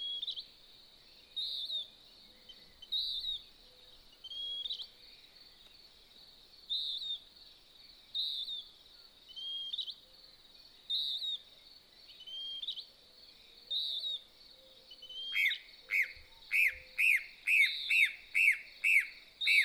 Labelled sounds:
Western Wood Pewee (Contopus sordidulus)
- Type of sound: dawn song